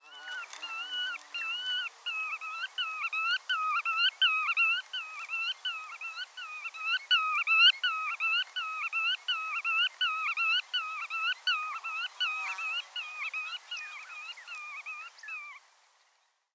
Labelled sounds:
Black-tailed Godwit (Limosa limosa)
- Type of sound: song
- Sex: male
- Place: Arrondissement des Sables-d'Olonne (near Beauvoir-sur-Mer), Vendée, Pays de la Loire, lim25, les Chaumes, France
- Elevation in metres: 0
- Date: 2021-04-07 12:56
- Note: Tascam DR05X - Dodotronic Stéréo AOM5024L parabole. Kind 3 and 2